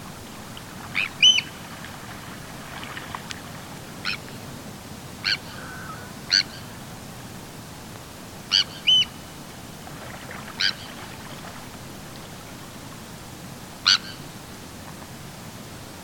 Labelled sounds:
Sandwich Tern (Thalasseus sandvicensis)
- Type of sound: nocturnal flight call